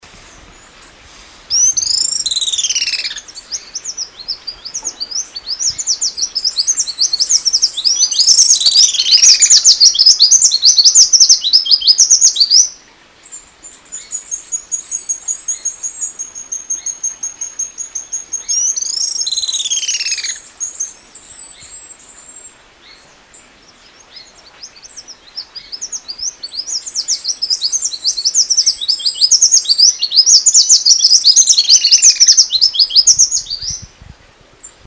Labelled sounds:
White-banded Tyrannulet (Mecocerculus stictopterus)
- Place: Las Palmas, Peru
- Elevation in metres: 2800
- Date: 2008-09-21 08:00